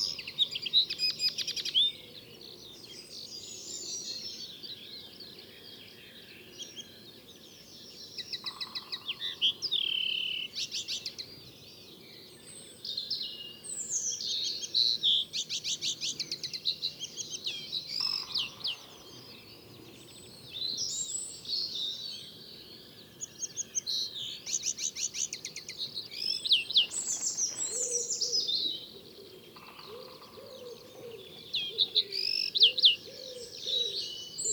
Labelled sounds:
Common Linnet (Linaria cannabina)
- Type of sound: song